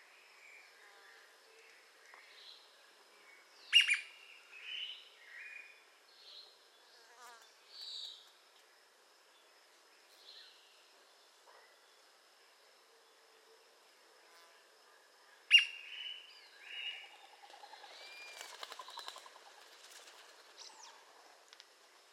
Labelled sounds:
Squirrel Cuckoo (Piaya cayana)
- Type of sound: call